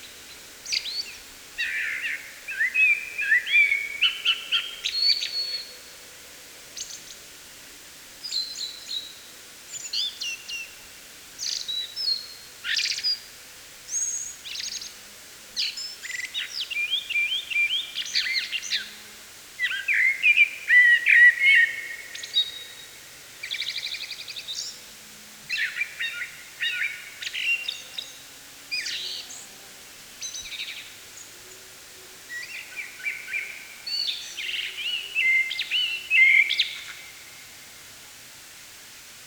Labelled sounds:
Song Thrush (Turdus philomelos)
- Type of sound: song